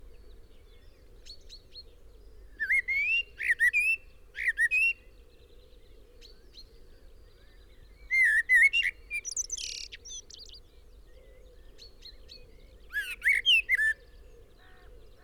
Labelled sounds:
Common Blackbird (Turdus merula)
- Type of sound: song
- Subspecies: merula
- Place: Ryedale District, (near Helperthorpe), North Yorkshire, England, United Kingdom
- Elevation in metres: 80
- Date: 2019-03-28 05:49